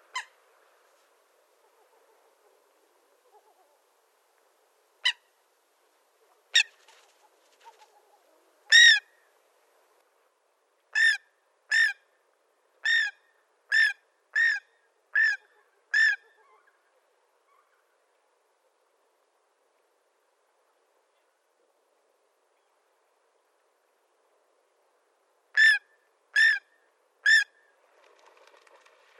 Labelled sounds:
Andean Gull (Chroicocephalus serranus)